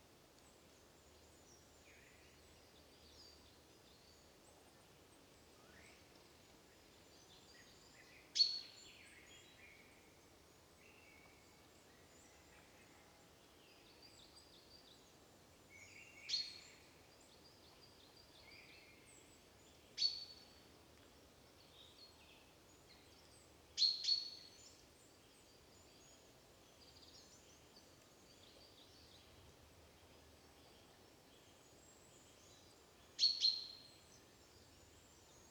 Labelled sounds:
Common Chaffinch (Fringilla coelebs)
- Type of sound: call